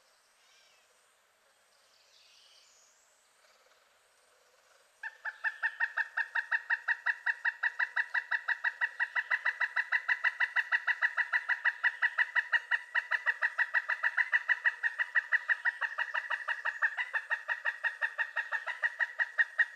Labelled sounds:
Pileated Woodpecker (Dryocopus pileatus)
- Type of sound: call